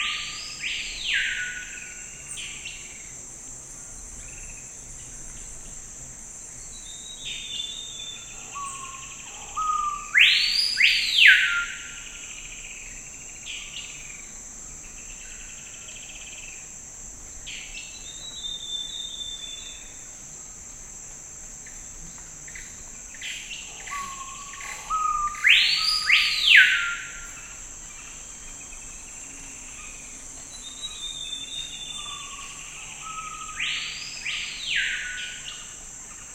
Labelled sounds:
Screaming Piha (Lipaugus vociferans)
- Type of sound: song